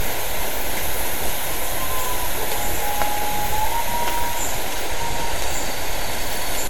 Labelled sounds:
Black Tinamou (Tinamus osgoodi)
- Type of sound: song
- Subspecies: hershkovitzi
- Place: Reserva La Cristalina, Piamonte Cauca, Colombia
- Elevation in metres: 700
- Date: 2019-05-10 07:00
- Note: Grabado con sound meter